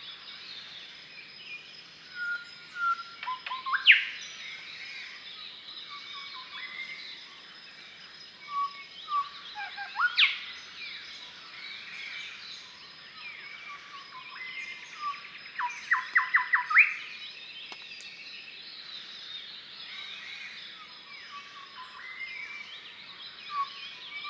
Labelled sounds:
Rufous Shrikethrush (Colluricincla rufogaster)
- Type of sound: song